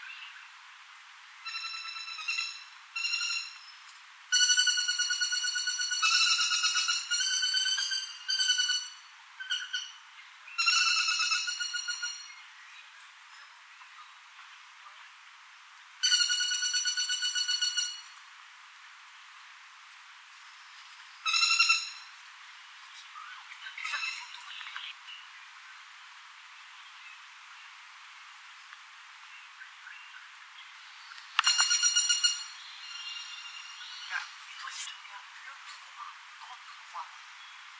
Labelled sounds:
Greater Flameback (Chrysocolaptes guttacristatus)
- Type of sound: call
- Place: Tambon Mu Si, Amphoe Pak Chong, Chang Wat Nakhon Ratchasima, Thailand
- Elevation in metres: 800
- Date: 2017-01-20 09:30
- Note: a couple of birds